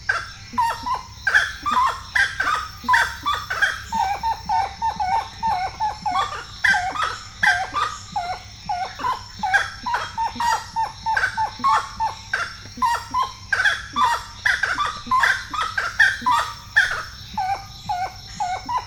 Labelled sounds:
Grey-cowled Wood Rail (Aramides cajaneus)
- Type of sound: song